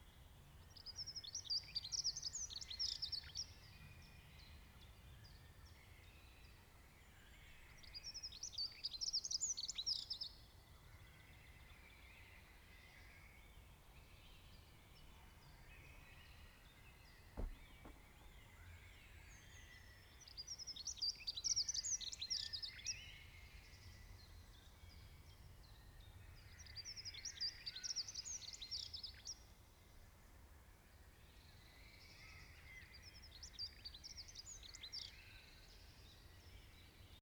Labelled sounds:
Dunnock (Prunella modularis)
- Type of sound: song